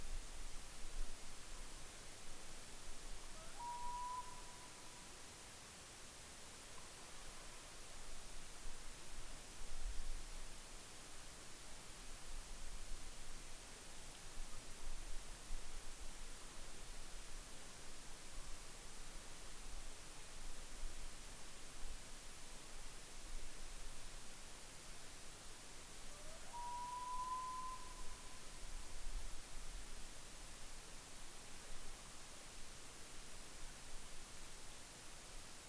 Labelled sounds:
Common Loon (Gavia immer)
- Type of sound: song
- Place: Skeena-Queen Charlotte E, Skeena-Queen Charlotte, British Columbia, Canada
- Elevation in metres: 10
- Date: 2011-04-30 00:00
- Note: SM2; unmodified